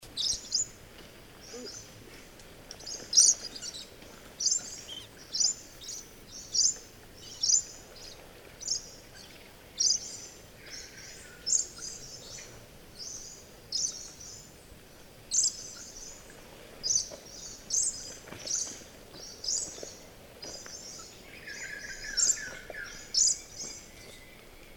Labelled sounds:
Goldie's Lorikeet (Glossoptilus goldiei)
- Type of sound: call
- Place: Kumul Lodge trail, Papua New Guinea
- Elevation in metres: 2800
- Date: 2007-07-04 17:32
- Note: A stationary flock of 6 birds